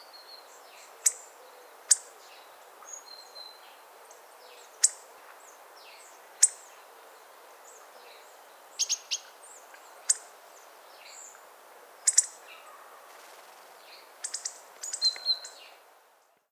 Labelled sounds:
Hawfinch (Coccothraustes coccothraustes)
- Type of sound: call, flight call
- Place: Muri bei Bern, Bern, Switzerland
- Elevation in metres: 500
- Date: 2021-01-22 15:30
- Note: two call types, flight calls at end